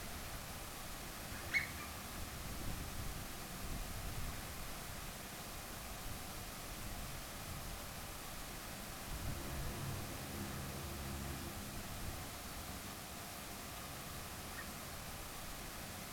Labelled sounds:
Eurasian Wigeon (Mareca penelope)
- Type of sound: call, flight call, nocturnal flight call, short call
- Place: Rochefort, Charente-Maritime, Nouvelle-Aquitaine, France
- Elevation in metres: 10
- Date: 2023-11-25 01:30